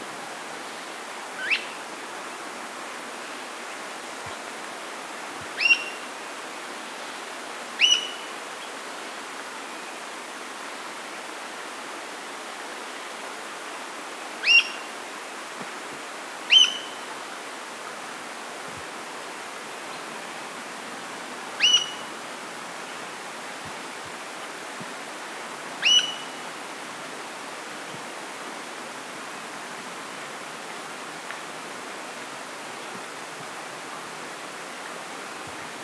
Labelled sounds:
Nutting's Flycatcher (Myiarchus nuttingi)
- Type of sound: call